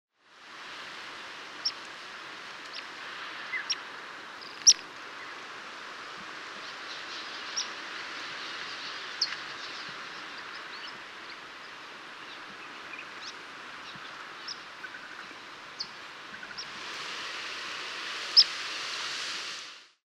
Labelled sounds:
Little Bee-eater (Merops pusillus)
- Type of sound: call
- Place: Mutinondo Wilderness area, Northern Province, Zambia
- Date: 2016-09-12 17:00